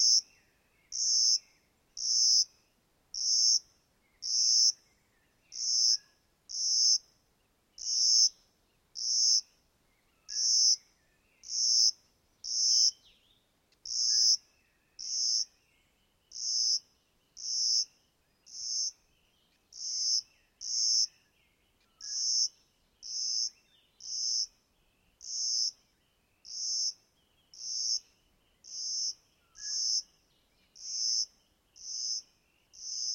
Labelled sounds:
Baikal Bush Warbler (Locustella davidi)
- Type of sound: song